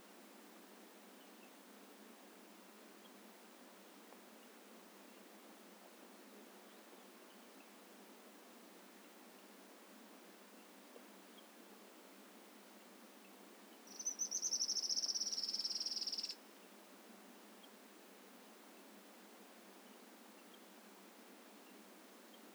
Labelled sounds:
White-browed Spinetail (Hellmayrea gularis)